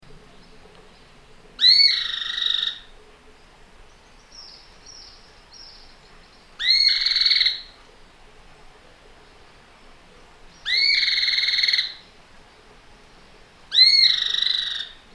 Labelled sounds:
Cliff Flycatcher (Hirundinea ferruginea)
- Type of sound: song
- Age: adult
- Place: Reserva Ecológica dos Petroleiros, Tinguá, Nova Iguaçu, RJ, Brazil
- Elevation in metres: 105
- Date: 2016-06-09 16:00